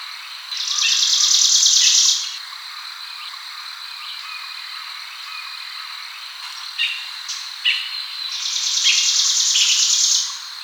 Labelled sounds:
Cinnamon Bracken Warbler (Bradypterus cinnamomeus)
- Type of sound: song
- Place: Vikongwa camp and general area, Ndundulu, Udzungwa Mts, Tanzania
- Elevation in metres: 1385
- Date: 2018-11-02 08:07